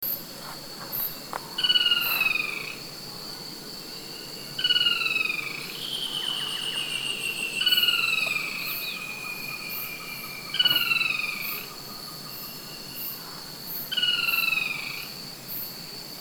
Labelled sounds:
Chestnut-crowned Foliage-gleaner (Automolus rufipileatus)
- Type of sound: song
- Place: Purus River, Boca do Acre, State of Amazonas, Brazil
- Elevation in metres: 150
- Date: 2016-05-18 06:30